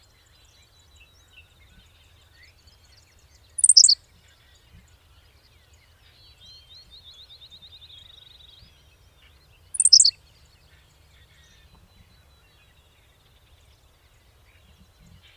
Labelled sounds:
Henslow's Sparrow (Centronyx henslowii)
- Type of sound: song